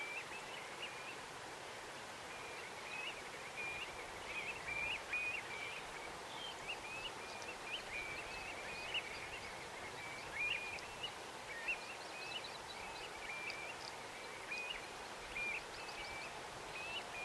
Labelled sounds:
Common Ringed Plover (Charadrius hiaticula)